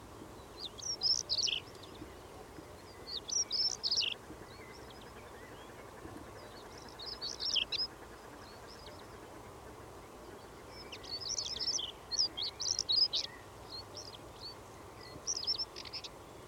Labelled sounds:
European Stonechat (Saxicola rubicola)
- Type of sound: song
- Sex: male
- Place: Bréhal, Manche, Normandie, France
- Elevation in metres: 0
- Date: 2022-04-14 15:00